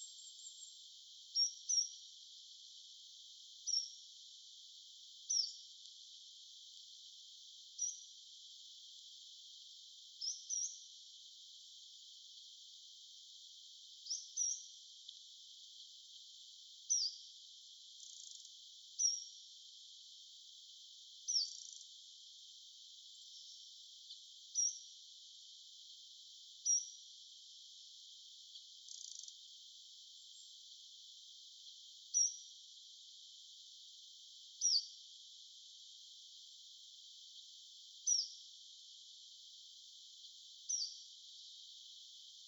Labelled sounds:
Yellow-browed Warbler (Phylloscopus inornatus)
- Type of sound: call